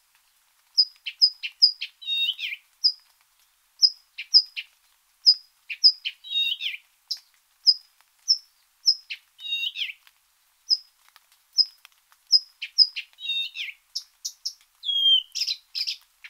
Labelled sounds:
Blyth's Reed Warbler (Acrocephalus dumetorum)